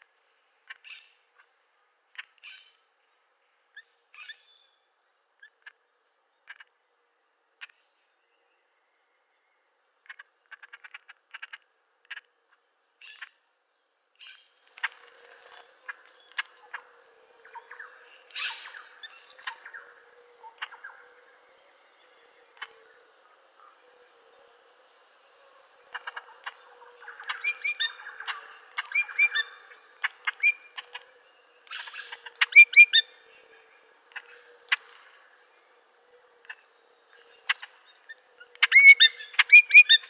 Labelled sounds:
Velvet-fronted Grackle (Lampropsar tanagrinus)
- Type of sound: call, song
- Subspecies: boliviensis
- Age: adult
- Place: RN Chuchini, Beni Department, Bolivia
- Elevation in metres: 150
- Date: 2021-11-10 06:14
- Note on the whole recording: three birds, 1-2 m up in shrubbery, starting with chek calls, some in rattle fashion, then periodic song; mostly foraging; different from recorded earlier